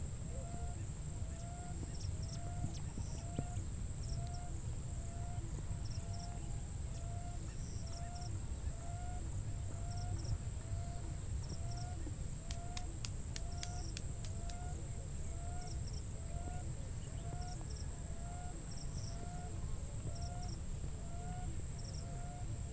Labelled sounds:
Red-chested Flufftail (Sarothrura rufa)
- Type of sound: song
- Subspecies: bonapartii
- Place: Dubreka, marais Dofili, Guinea
- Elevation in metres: 0
- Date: 2022-11-20 09:00